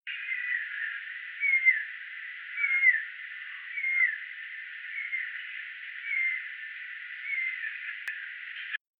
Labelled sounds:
Pearl-spotted Owlet (Glaucidium perlatum)
- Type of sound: call
- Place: Babati, Manyara Region, Tanzania
- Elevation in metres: 1200
- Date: 2018-06-14 06:00
- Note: Lodge of "Maweninga camp". 1 hour before sunrise